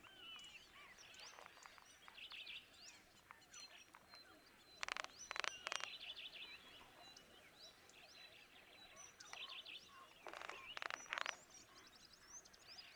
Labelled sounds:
Flappet Lark (Mirafra rufocinnamomea)
- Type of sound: wing noise